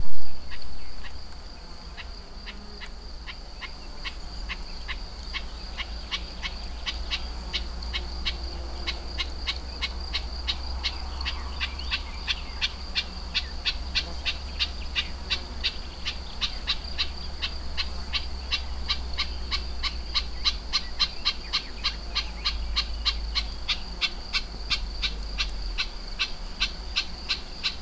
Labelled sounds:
Garden Warbler (Sylvia borin)
- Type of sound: alarm call, call
- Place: Arrondissement de Belley (near Évosges), Ain, Auvergne-Rhône-Alpes, France
- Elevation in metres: 850
- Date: 2023-06-17 10:00